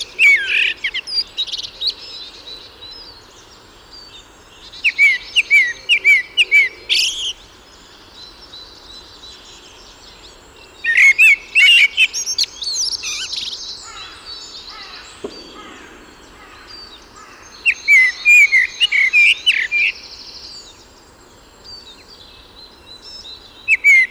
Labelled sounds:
Common Blackbird (Turdus merula)
- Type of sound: song